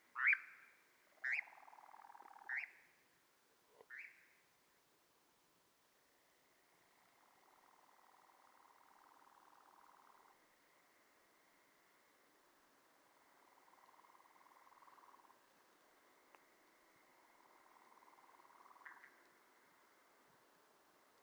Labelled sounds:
European Nightjar (Caprimulgus europaeus)